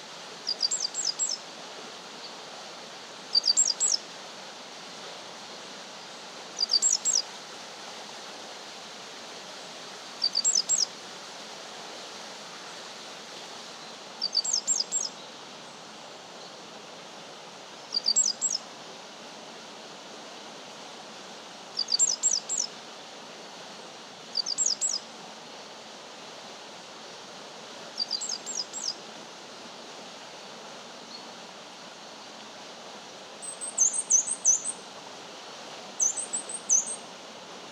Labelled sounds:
Great Tit (Parus major)
- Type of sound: song